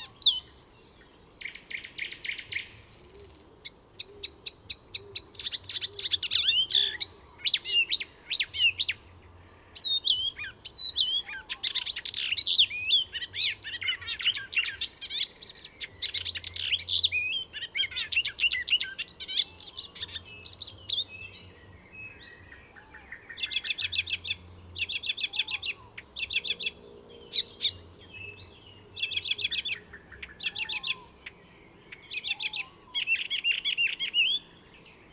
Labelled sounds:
Icterine Warbler (Hippolais icterina)
- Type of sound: song